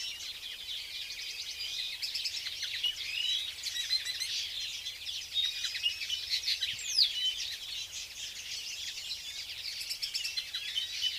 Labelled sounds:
Common Linnet (Linaria cannabina)